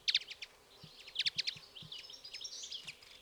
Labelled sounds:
Common Linnet (Linaria cannabina)
- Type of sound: flight call
- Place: Province de Boulemane, Fès-Meknès, Morocco
- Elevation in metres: 1800
- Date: 2019-05-14 07:45